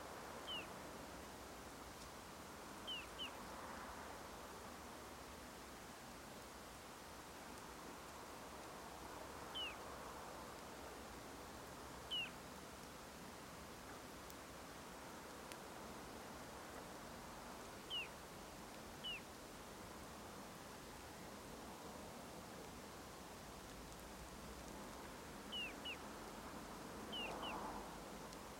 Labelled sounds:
Ruddy Turnstone (Arenaria interpres)
- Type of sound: nocturnal flight call
- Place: Carolles, Manche, Normandie, France
- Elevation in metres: 60
- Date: 2022-04-15 02:00